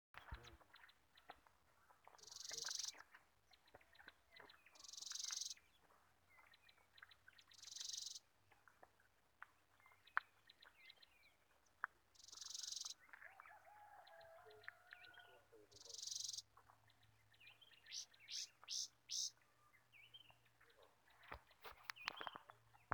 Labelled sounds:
Lynes's Cisticola (Cisticola distinctus)
- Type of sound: call
- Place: Oldoinyo Sambu, Arusha, Tanzania
- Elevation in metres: 1400
- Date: 2018-12-10 10:45
- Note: Habitat:rocky hills with scattered acacia trees